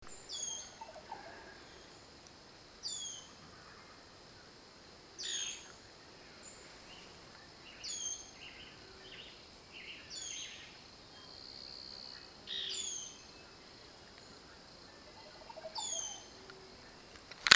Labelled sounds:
Spot-crowned Woodcreeper (Lepidocolaptes affinis)
- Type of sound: call
- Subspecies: anabatina
- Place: PN. La Muralla, Olancho, Honduras
- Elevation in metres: 1300
- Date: 2017-08-18 09:00